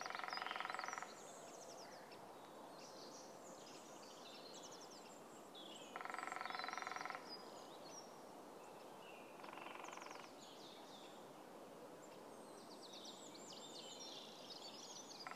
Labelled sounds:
Lesser Spotted Woodpecker (Dryobates minor)